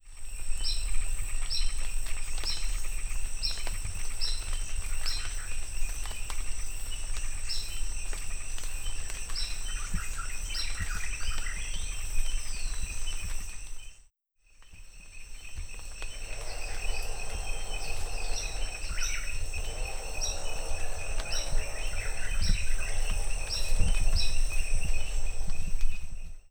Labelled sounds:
Blue-moustached Bee-eater (Merops mentalis)
- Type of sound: call, flight call
- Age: adult
- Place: Atewa Range Forest Reserve, Eastern Region, Ghana
- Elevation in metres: 340
- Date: 2023-11-19 09:30
- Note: Weak 'keet' calls from one of two birds foraging from bare snags above track. Two cuts taken a minute or two apart included. Also the sad but inevitable backdrop of chainsaws in the background